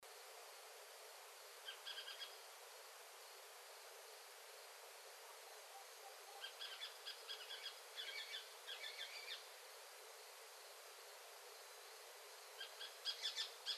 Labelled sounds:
Little Owl (Athene noctua)
- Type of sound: call
- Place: Barragem do Roxo, Beja, Portugal
- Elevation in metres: 150
- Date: 2018-10-21 21:30
- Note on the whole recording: Recording trapped during the night. Editing: High-pass filter, cutoff frequency .3kHz, some amplification. Equipment: Olympus WS-822 digital recorder with Audio-technica ATR 6550 shotgun